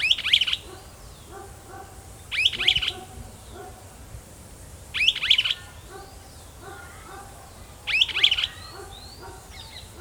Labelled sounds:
Streaked Flycatcher (Myiodynastes maculatus)
- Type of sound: dawn song